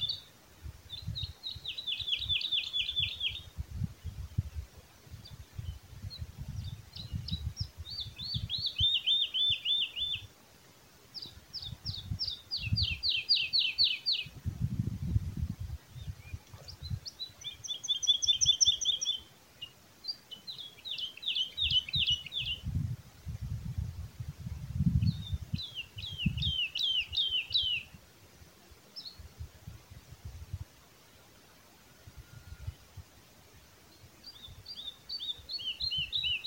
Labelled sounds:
Woodlark (Lullula arborea)
- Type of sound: song